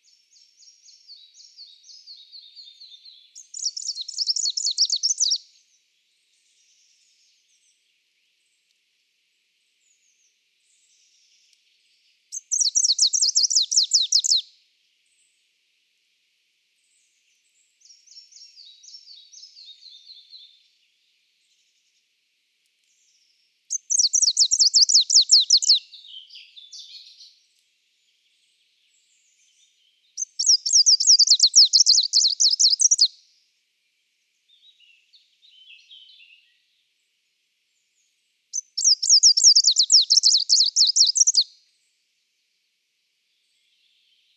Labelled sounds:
Greenish Warbler (Phylloscopus trochiloides)
- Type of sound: song